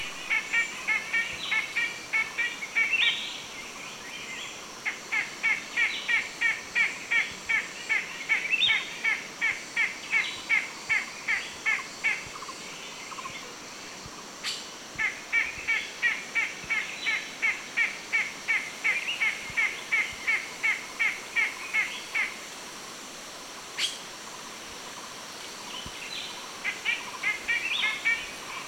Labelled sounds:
White-throated Bulbul (Alophoixus flaveolus)
- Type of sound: call
- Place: Tambon Mae Tho, Amphoe Mueang Tak, Chang Wat Tak, Thailand
- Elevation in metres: 950
- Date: 2014-03-08 09:00
- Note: Two birds along steep trail to Ton Krabak Yai, through tall primary forest with bamboo